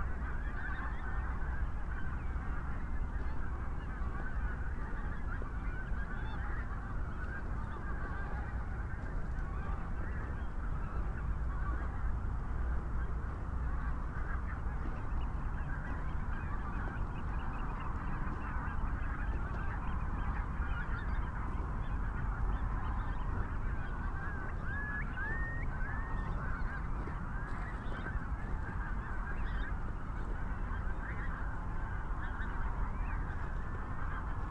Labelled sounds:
Pink-footed Goose (Anser brachyrhynchus)